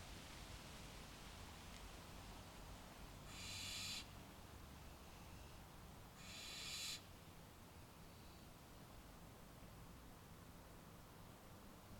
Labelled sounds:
Western Barn Owl (Tyto alba)